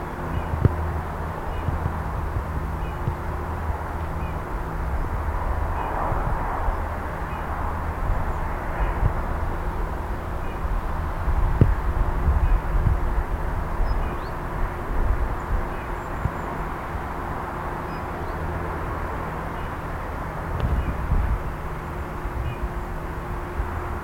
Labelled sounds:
Eurasian Bullfinch (Pyrrhula pyrrhula)
- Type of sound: call
- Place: Landkreis Ahrweiler (near Sinzig), Rheinland-Pfalz, Germany
- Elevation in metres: 10
- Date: 2020-01-15 13:30